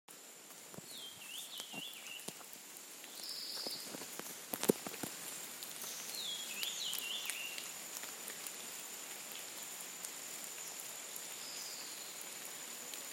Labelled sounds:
Brown-cheeked Fulvetta (Alcippe poioicephala)
- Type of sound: call, song
- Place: Yana, Uttara Kannada, Karnataka, India
- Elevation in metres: 40
- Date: 2019-10-05 16:00
- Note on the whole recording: The Recording is not modified. Habitat: high above the canopy of 40 Mts height. Densely Wooded Region The Region had a moderate rainfall minutes before the heard bird call